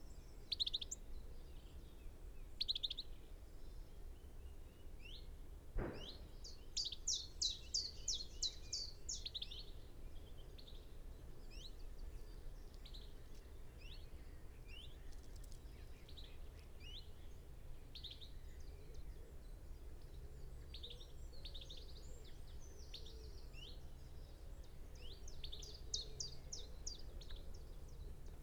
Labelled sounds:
European Goldfinch (Carduelis carduelis)
- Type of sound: call, flight call
- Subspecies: britannica
- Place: Ryedale District (near East Lutton), North Yorkshire, England, United Kingdom
- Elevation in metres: 100
- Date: 2022-04-21 07:36